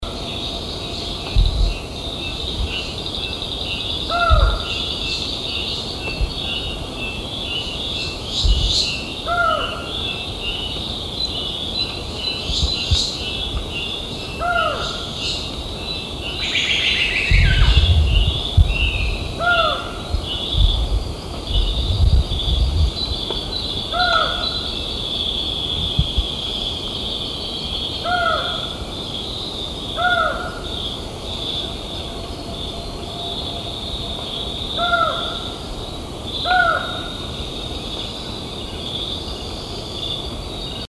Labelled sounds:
Lined Forest Falcon (Micrastur gilvicollis)
- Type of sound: song
- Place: Morona-Santiago: w-slope Cord. de Cutucú, Ecuador
- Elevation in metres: 1450
- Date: 2002-08-16 06:00